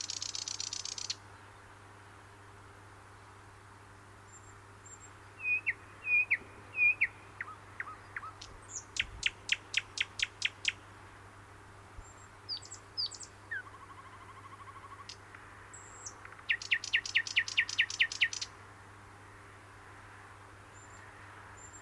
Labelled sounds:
Thrush Nightingale (Luscinia luscinia)
- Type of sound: song